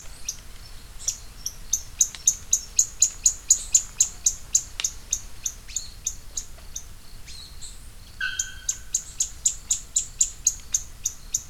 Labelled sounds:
Ochre-breasted Foliage-gleaner (Anabacerthia lichtensteini)
- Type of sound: song
- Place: Itapoá - Volta Velha, Santa Catarina, Brazil
- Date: 2004-08-10 10:00
- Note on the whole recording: ID certainty 100%. (Archiv. tape 334 side B track 4 seq. A)